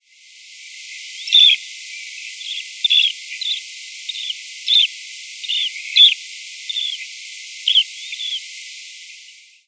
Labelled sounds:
Dunlin (Calidris alpina)
- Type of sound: call
- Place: Helmsand, Elpersbüttel, Dithmarschen, Germany
- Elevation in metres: 0
- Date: 2013-10-13 23:17
- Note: Sound trapped during the night at the shore of the wadden sea. Lower frequencies filtered out (remains of other birds calls). Thanks to Paul and Bernard for identification